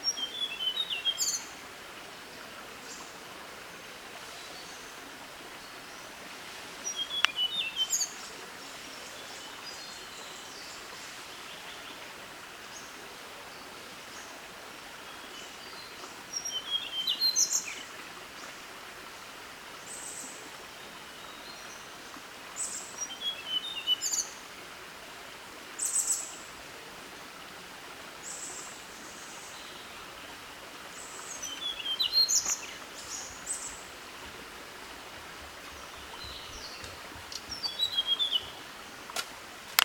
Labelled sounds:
Tickell's Blue Flycatcher (Cyornis tickelliae)
- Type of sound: song